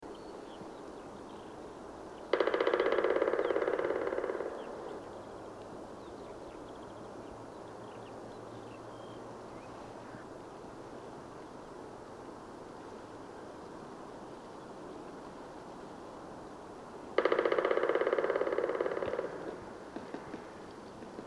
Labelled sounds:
Black Woodpecker (Dryocopus martius)
- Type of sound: drumming
- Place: Kråks skjutfält, Karlsborg, Västergötland, Sweden
- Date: 2009-03-15